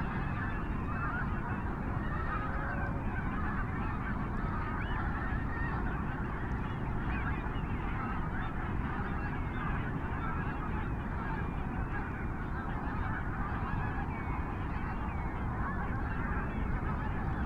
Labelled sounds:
Pink-footed Goose (Anser brachyrhynchus)